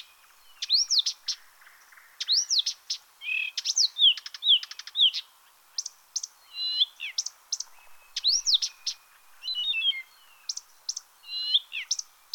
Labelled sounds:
Blyth's Reed Warbler (Acrocephalus dumetorum)